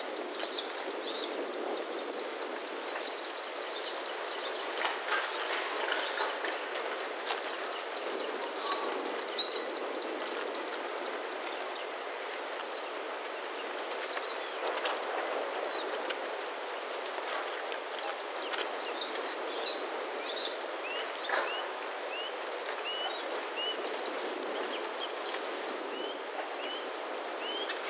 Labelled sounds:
Crested Goshawk (Accipiter trivirgatus)
- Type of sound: call